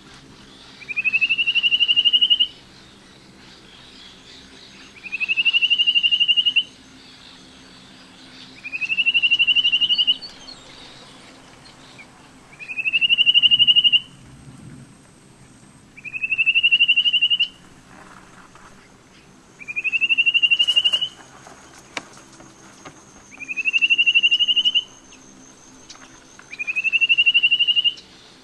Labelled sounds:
Grey-capped Warbler (Eminia lepida)
- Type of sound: song